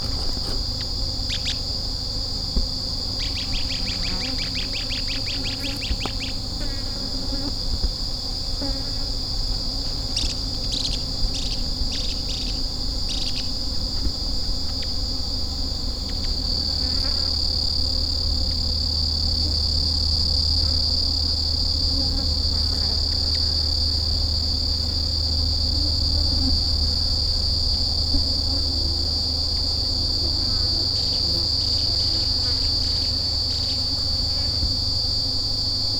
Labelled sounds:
Rufous-sided Pygmy Tyrant (Euscarthmus rufomarginatus)
- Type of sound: song
- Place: San Lorenzo de Pampa, Beni, BO, Bolivia
- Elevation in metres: 150
- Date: 2005-12-11 15:14
- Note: Habitat: Cerrado grassland. Weather: Overcast. Perch height: 20m. Distance to observer: 2m. Id-ed by: Sight. Sex of main vocalizer: pair. Number vocalizing: 2